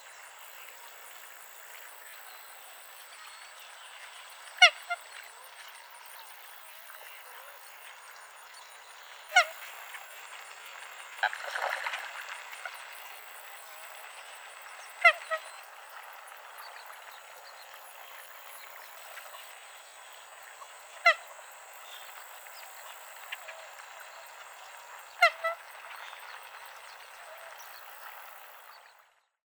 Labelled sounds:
American Coot (Fulica americana)
- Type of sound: call